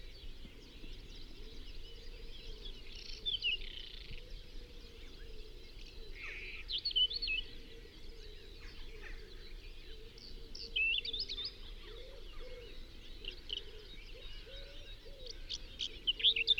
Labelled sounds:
Whinchat (Saxicola rubetra)
- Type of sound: song